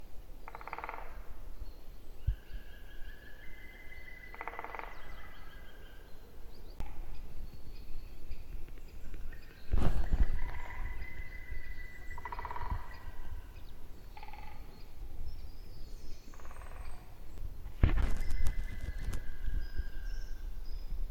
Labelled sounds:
Black Woodpecker (Dryocopus martius)
- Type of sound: call
- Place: Region Hannover (near Uetze), Niedersachsen, Germany
- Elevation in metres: 70
- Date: 2021-02-19 12:20